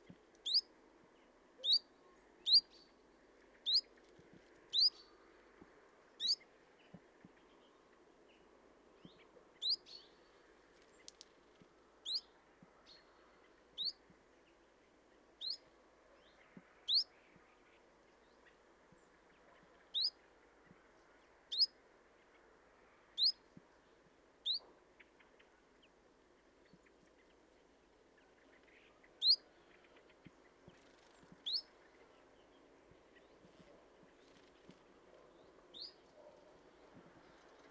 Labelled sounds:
Common Chiffchaff (Phylloscopus collybita)
- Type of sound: call